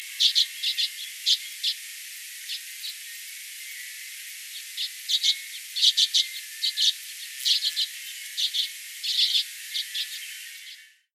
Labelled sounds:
Lesser Redpoll (Acanthis cabaret)
- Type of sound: flight call
- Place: Rüschegg, Schwarzenburg District, Canton of Bern, Switzerland
- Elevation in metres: 1600
- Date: 2014-07-19 11:00